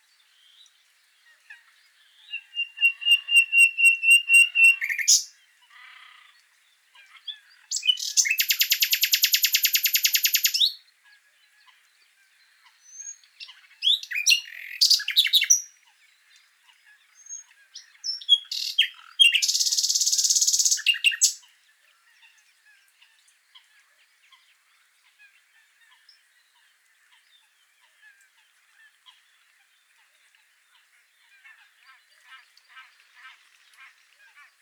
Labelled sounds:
Common Nightingale (Luscinia megarhynchos)
- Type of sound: song